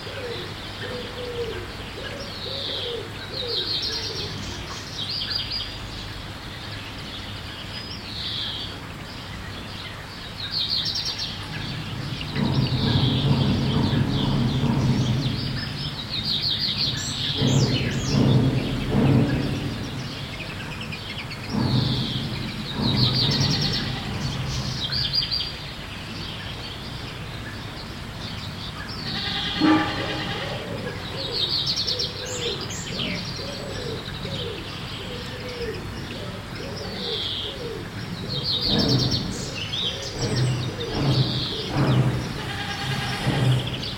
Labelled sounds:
Common Redstart (Phoenicurus phoenicurus)
- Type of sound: song